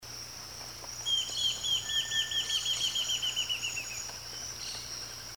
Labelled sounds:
Duida Woodcreeper (Lepidocolaptes duidae)
- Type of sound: song
- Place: Sacha Lodge, Sucumbios, Ecuador
- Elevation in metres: 250
- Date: 2006-08-03 07:00
- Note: Natural song from an unseen bird singing about 15m up in canopy of a tree below the canopy walkway